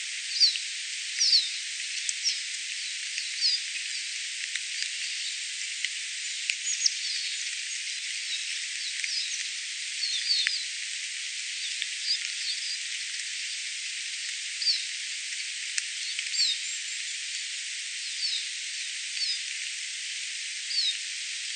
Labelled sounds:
Eurasian Siskin (Spinus spinus)
- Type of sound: call
- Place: Augsburg, Haunstetten-Ost, Siebentischwald, Germany
- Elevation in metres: 500
- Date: 2016-01-01 08:00